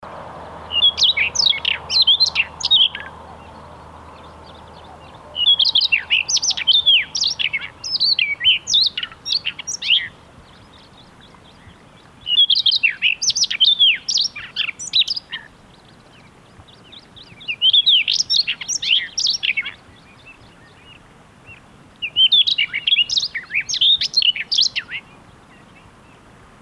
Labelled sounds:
Siberian Rubythroat (Calliope calliope)
- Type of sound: song
- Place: Chuanzhusi, Sichuan Province, China
- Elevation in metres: 3450
- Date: 2019-06-17 15:30